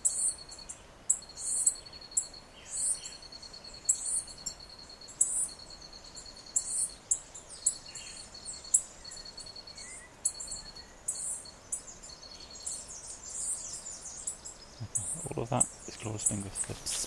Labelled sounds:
Common Bush Tanager (Chlorospingus flavopectus)
- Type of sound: call